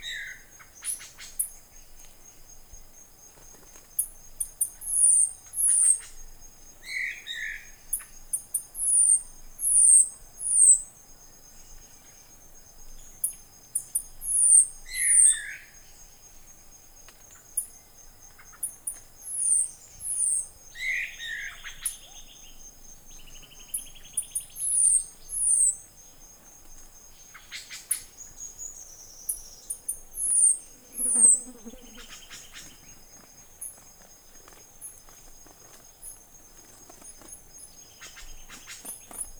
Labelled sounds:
Pectoral Sparrow (Arremon taciturnus)
- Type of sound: song